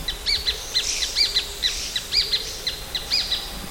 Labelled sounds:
Grey-rumped Treeswift (Hemiprocne longipennis)
- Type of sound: flight call
- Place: Jemaluang, Mersing, Johor, Malaysia
- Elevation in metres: 30
- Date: 2014-07-21 10:00